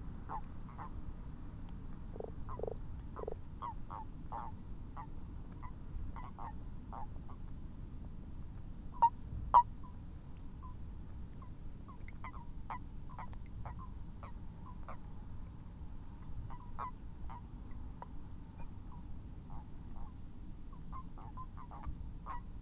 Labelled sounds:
Common Toad (Bufo bufo)
- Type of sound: advertisement call